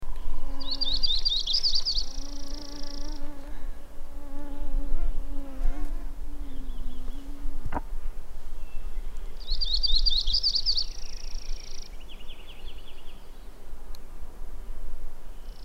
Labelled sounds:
Audubon's Warbler (Setophaga auduboni)
- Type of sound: song
- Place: Dunton Rd area, San Juan National Forest, Dolores County, Colorado, United States
- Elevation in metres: 3100
- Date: 2016-06-29 08:05
- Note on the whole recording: Natural but somewhat unusual song from bird moving through mid-story of spruce-fir forest near roadside